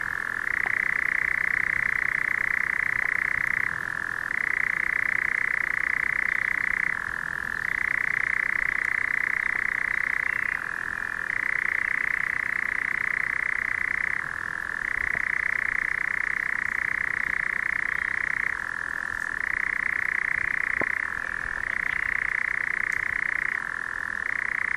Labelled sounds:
European Nightjar (Caprimulgus europaeus)
- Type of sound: song
- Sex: male
- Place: Domžarycy, Liepieĺski rajon, Viciebskaja voblasć, Belarus
- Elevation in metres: 60
- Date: 2016-06-22 21:30
- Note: In the same moment sang 3 male. Area 12 years after a fire in a pine forest